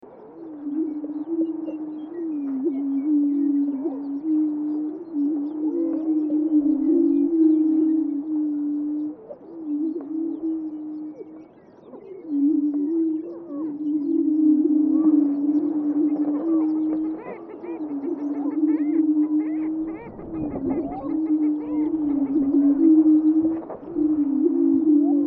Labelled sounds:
Greater Prairie Chicken (Tympanuchus cupido)
- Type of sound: call, lek
- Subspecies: pinnatus
- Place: Wray, Yuma Co., Colorado, United States
- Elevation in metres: 1100
- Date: 2015-04-18 05:27